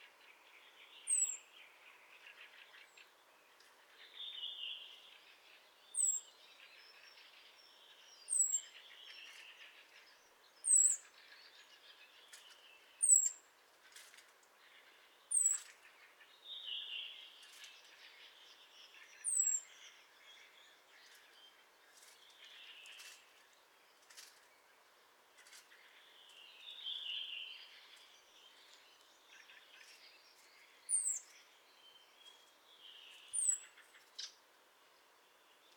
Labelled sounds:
Redwing (Turdus iliacus)